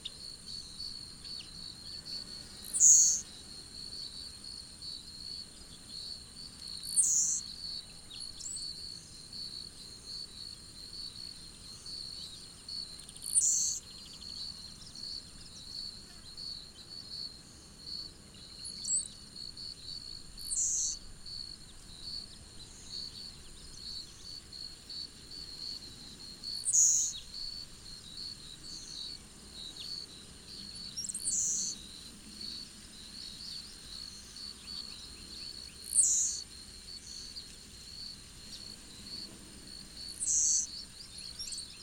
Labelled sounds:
Blue-black Grassquit (Volatinia jacarina)
- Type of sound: song